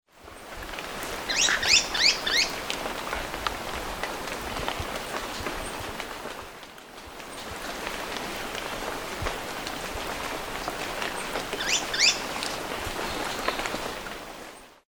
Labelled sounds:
Sulphur-bellied Tyrannulet (Mecocerculus minor)
- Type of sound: song
- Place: Napo: 'Cabañas San Isidro', 1-2 km SW Cosanga, Ecuador
- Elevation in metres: 2050
- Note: Moore et al. 2013: Bird Sounds of Ecuador DVD interval shortened 5 s